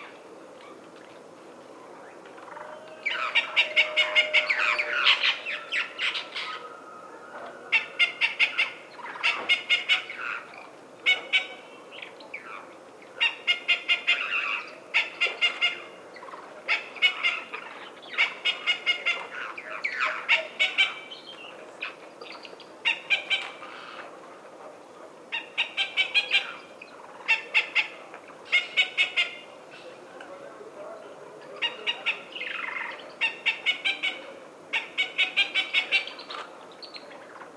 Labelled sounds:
White-fronted Amazon (Amazona albifrons)